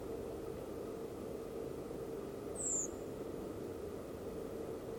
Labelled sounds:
Redwing (Turdus iliacus)
- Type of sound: nocturnal flight call
- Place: Plaça Vila VNG - Catalunya, Spain
- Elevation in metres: 20
- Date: 2020-11-12 21:55